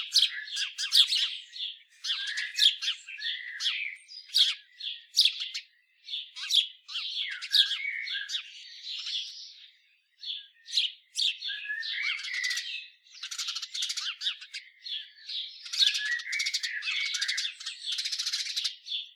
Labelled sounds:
House Sparrow (Passer domesticus)
- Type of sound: song